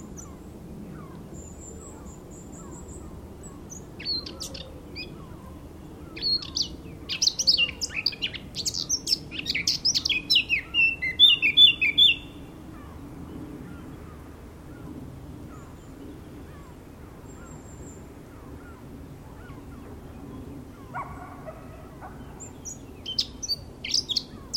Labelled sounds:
Eurasian Blackcap (Sylvia atricapilla)
- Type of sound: song